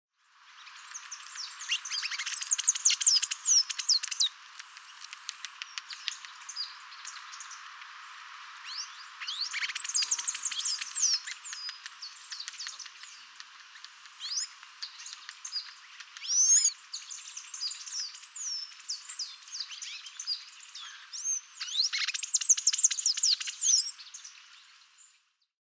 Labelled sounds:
Palm Tanager (Thraupis palmarum)
- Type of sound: song
- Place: Cerro Azul area, Panama
- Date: 2015-02-23 10:00